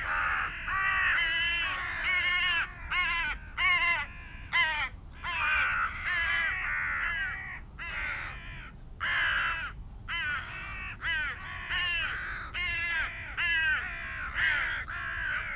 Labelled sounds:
Rook (Corvus frugilegus)